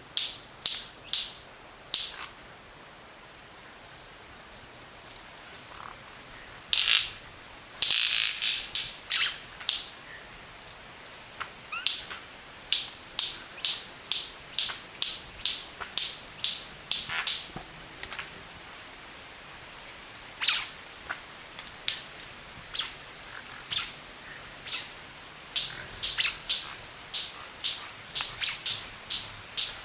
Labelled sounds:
White-bearded Manakin (Manacus manacus)